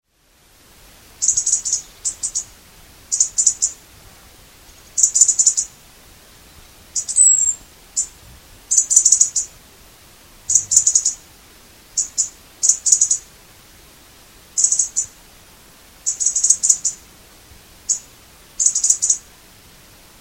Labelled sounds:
European Robin (Erithacus rubecula)
- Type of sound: call
- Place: Piotitsa, Strelcha, Pazardzhik Province, Bulgaria
- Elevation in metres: 600
- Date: 2015-08-11 18:03